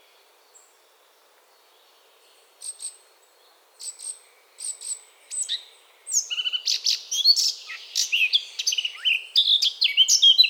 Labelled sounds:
Eurasian Blackcap (Sylvia atricapilla)
- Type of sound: song